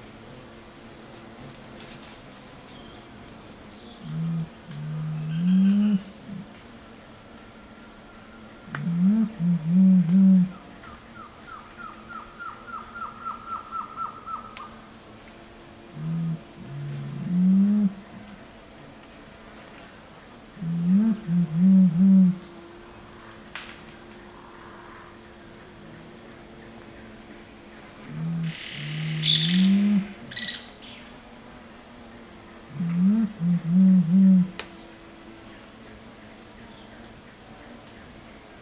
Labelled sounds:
Crestless Curassow (Mitu tomentosum)
- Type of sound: song